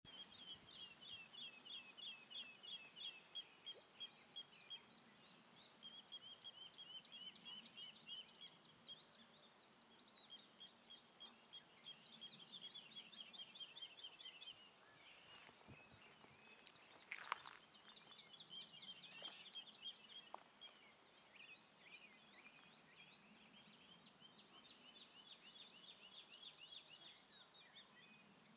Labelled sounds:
Woodlark (Lullula arborea)
- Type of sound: song
- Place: Saalekreis (near Braunsbedra), Saxony-Anhalt, Germany
- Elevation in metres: 100
- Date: 2022-06-18 18:30